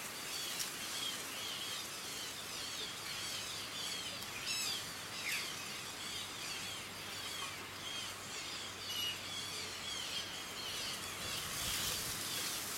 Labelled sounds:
Red-billed Chough (Pyrrhocorax pyrrhocorax)